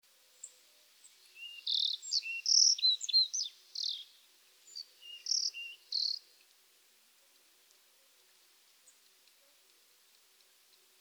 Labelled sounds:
Black-faced Bunting (Emberiza spodocephala)
- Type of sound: song
- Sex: male
- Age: adult
- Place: Qingcao Sha Reservoir, Shanghai, Shanghai, China
- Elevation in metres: 0
- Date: 2019-04-22 09:50
- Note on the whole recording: 乱草从